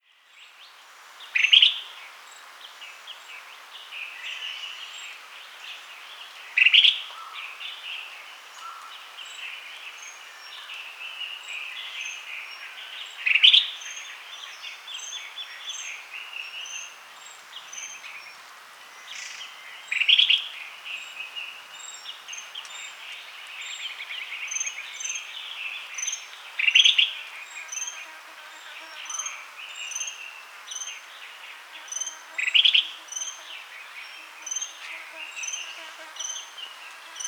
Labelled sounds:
Crested Finchbill (Spizixos canifrons)
- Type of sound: song
- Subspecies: ingrami
- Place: Doi Lang West Slope, Doi Pha Hom Pok National Park, Fang, Chiang Mai, Thailand
- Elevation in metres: 1650
- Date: 2023-04-12 11:58